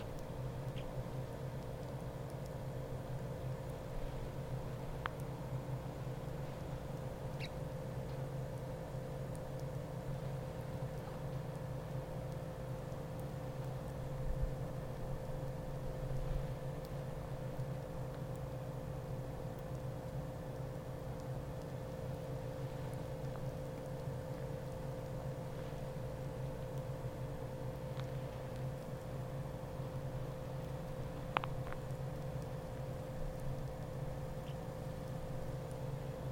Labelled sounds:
Grey-crowned Rosy Finch (Leucosticte tephrocotis)
- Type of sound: call
- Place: Kevin Rim, Toole County, Montana, United States
- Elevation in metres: 1200
- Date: 2014-12-04 08:45